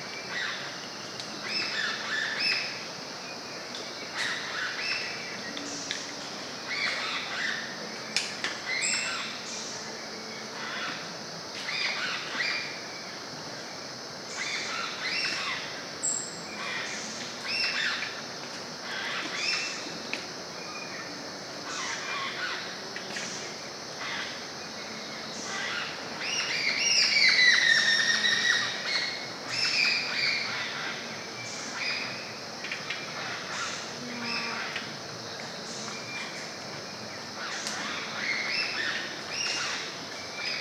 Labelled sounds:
Jungle Babbler (Argya striata)
- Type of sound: call